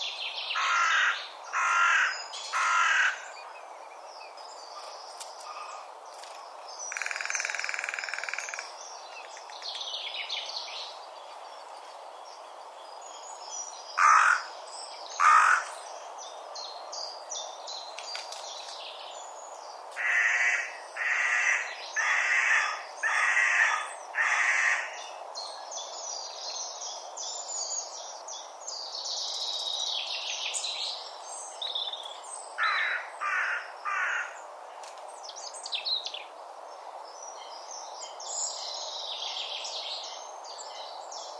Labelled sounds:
Carrion Crow (Corvus corone)